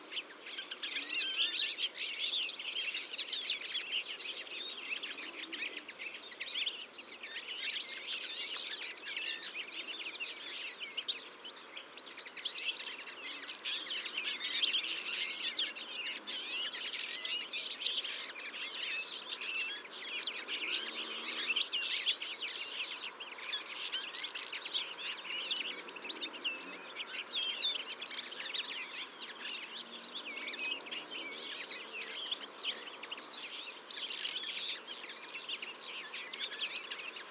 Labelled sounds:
Common Linnet (Linaria cannabina)
- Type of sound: call
- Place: Hjälstaviken, Sweden
- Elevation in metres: 0
- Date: 2021-10-17 11:40
- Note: Fock of birds sitting I tree